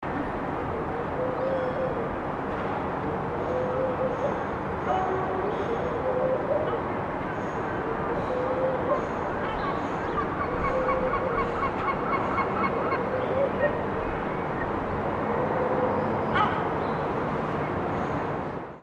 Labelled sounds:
Laughing Dove (Spilopelia senegalensis)
- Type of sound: song
- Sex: male
- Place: Galata, Istanbul, Turkey
- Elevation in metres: 80
- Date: 2006-10-20
- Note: Rather poor recording, hopefully a better one will replace this one